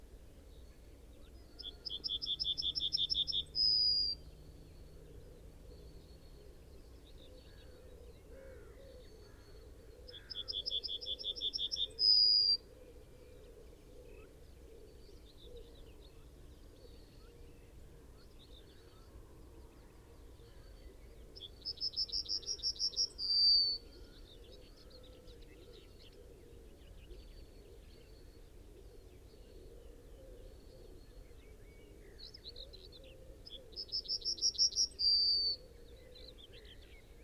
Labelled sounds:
Yellowhammer (Emberiza citrinella)
- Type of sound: song
- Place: Ryedale District (near Helperthorpe), North Yorkshire, England, United Kingdom
- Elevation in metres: 80
- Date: 2015-06-15 05:42